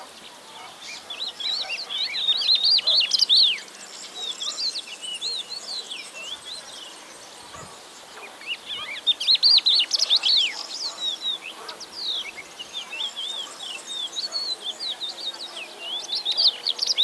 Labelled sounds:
Thekla's Lark (Galerida theklae)
- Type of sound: song
- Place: Tierra de Barros (near Hornachos), Badajoz, Extremadura, Spain
- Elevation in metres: 550
- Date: 2020-05-03 21:00